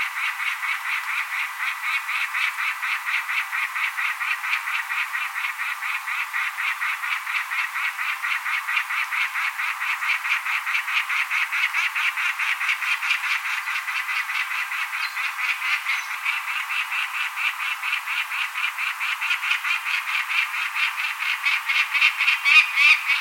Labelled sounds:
Peregrine Falcon (Falco peregrinus)
- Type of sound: alarm call